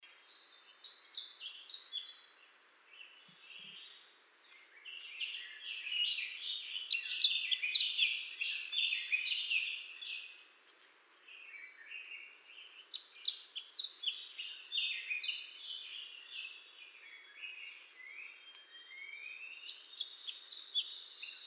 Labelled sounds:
Rufous-browed Wren (Troglodytes rufociliatus)
- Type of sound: song
- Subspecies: rehni
- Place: Campamento El Triunfo, Chiapas, Mexico
- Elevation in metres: 2000
- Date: 2015-03-25 06:31